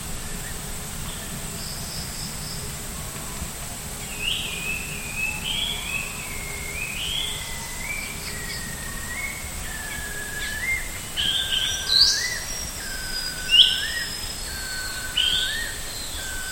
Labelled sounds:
Banded Kingfisher (Lacedo pulchella)
- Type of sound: song
- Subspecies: pulchella
- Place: Jemaluang, Mersing, Johor, Malaysia
- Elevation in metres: 30
- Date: 2014-07-21 08:30